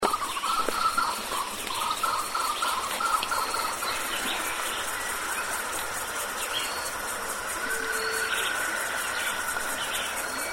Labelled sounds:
Greater Ani (Crotophaga major)
- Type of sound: song
- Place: Refugio Mocona (area PP Mocona), Guarani, El Soberbio, Misiones, Argentina
- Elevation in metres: 150
- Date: 2012-12-28 08:00